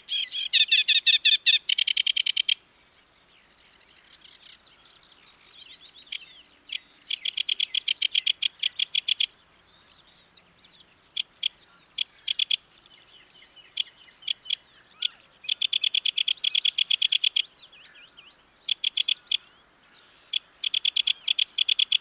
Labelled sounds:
Sedge Warbler (Acrocephalus schoenobaenus)
- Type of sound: song